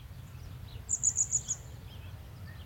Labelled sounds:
Grey Wagtail (Motacilla cinerea)
- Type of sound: call
- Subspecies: patriciae
- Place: Açores, Portugal
- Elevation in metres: 750
- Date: 2019-03-15 16:30